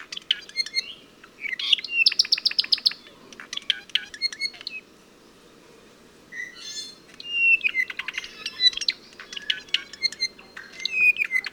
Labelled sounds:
Apapane (Himatione sanguinea)